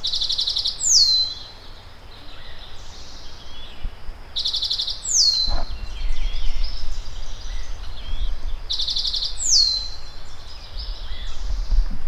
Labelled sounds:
Spotted Towhee (Pipilo maculatus)
- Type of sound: song